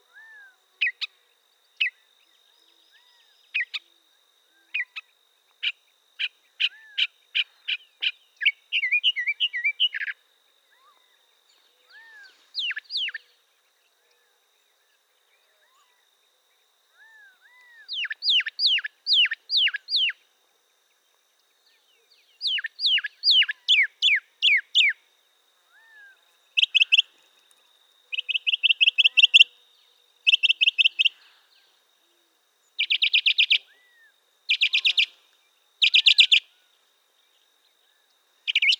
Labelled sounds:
Northern Mockingbird (Mimus polyglottos)
- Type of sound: song